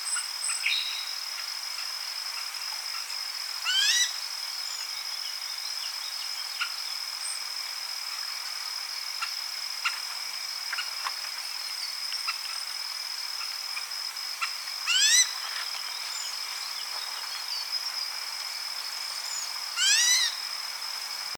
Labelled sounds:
Philippine Bulbul (Hypsipetes philippinus)
- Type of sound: call